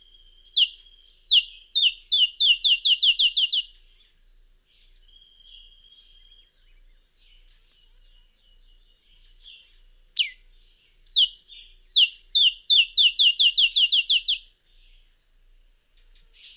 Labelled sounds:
Olive Sparrow (Arremonops rufivirgatus)
- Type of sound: song